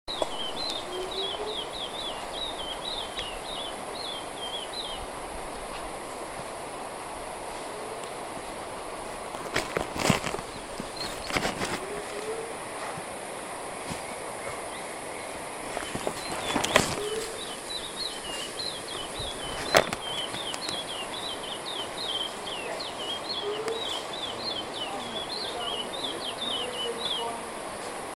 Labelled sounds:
Malagasy White-eye (Zosterops maderaspatanus)
- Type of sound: call
- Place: Chez Aroll, Masoala NP, Madagascar
- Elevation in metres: 200
- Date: 2013-11-10 17:00